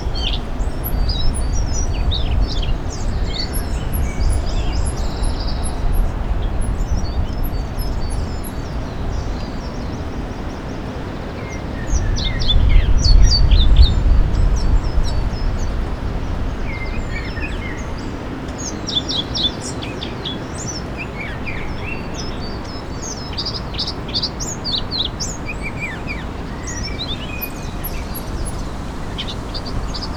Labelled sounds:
European Pied Flycatcher (Ficedula hypoleuca)
- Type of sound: song